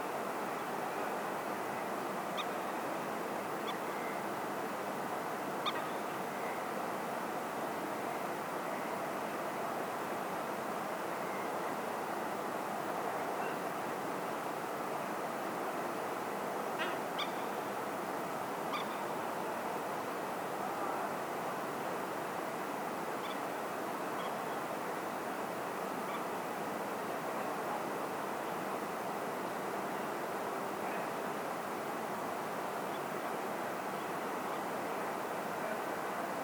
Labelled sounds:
Common Moorhen (Gallinula chloropus)
- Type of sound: nocturnal flight call
- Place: Montpellier, Hérault, Occitanie, France
- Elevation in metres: 30
- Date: 2020-04-03 02:16